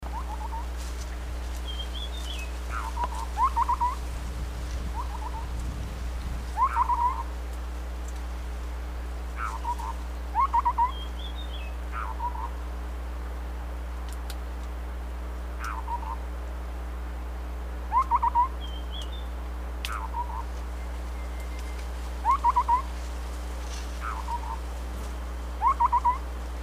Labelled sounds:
Taiwan Scimitar Babbler (Pomatorhinus musicus)
- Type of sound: call
- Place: near Wulu, Taiwan
- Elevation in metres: 1400
- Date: 2009-04-20 14:00
- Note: Usually now recognised as a good species, Taiwan Scimitar-Babbler